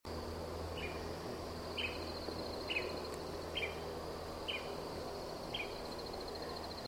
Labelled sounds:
Marbled Honeyeater (Pycnopygius cinereus)
- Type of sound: call
- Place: 'Ambua Lodge', Southern Highlands, Papua New Guinea
- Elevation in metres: 2100
- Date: 2013-07-10 09:00
- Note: Subspecies presumably dorsalis of wc NG? This is the usual call, I have never heard anything like a song unless this is it. It was calling at the Blue BoP site just near the airstrip at 1900m, I have never had them at the Lodge itself